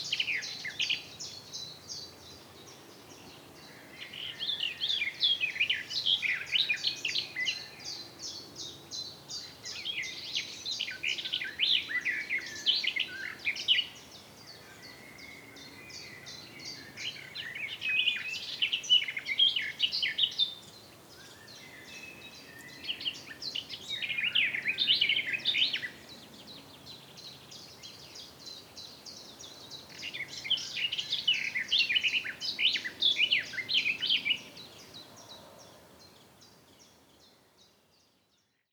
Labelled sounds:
Garden Warbler (Sylvia borin)
- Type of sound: song